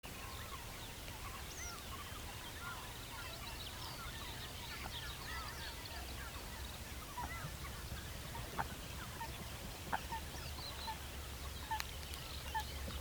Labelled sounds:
Red-throated Pipit (Anthus cervinus)
- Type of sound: flight call
- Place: Priyutnoye, Priyutnenskiy rayon, Respublika Kalmykiya, Russian Federation
- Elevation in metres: 20
- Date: 2017-04-14 07:30